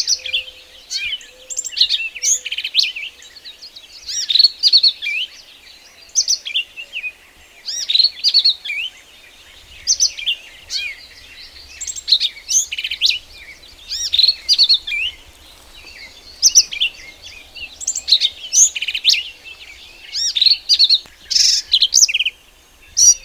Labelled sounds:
Black-capped Vireo (Vireo atricapilla)
- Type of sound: song